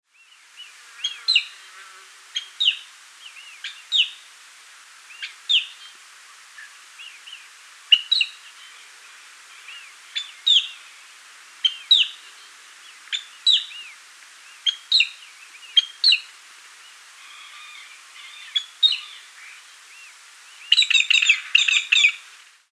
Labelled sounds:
Chilean Flicker (Colaptes pitius)
- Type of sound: song
- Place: PN Lago Puelo, Chubut, Argentina
- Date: 1994-01-18